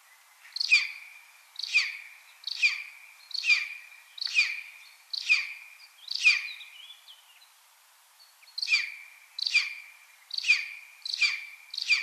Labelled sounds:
Lesser Spotted Eagle (Clanga pomarina)
- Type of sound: call